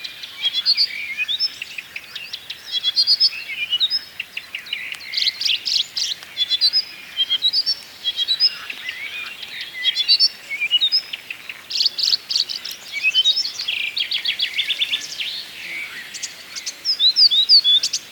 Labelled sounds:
Blyth's Reed Warbler (Acrocephalus dumetorum)
- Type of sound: song